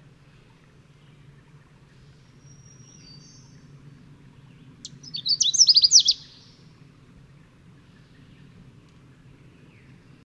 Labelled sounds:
Canada Warbler (Cardellina canadensis)
- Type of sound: song